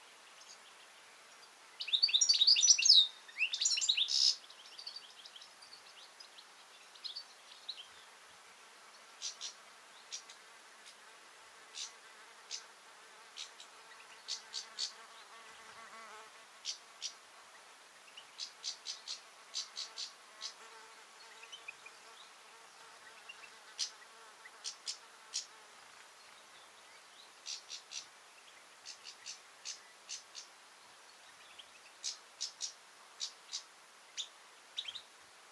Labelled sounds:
European Goldfinch (Carduelis carduelis)